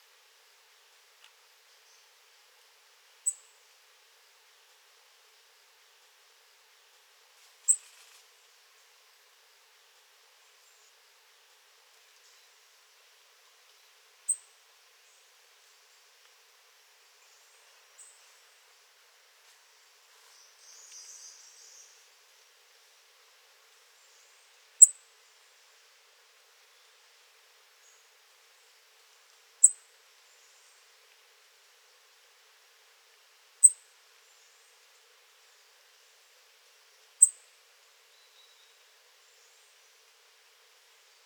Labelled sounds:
Fiery-throated Fruiteater (Pipreola chlorolepidota)
- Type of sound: call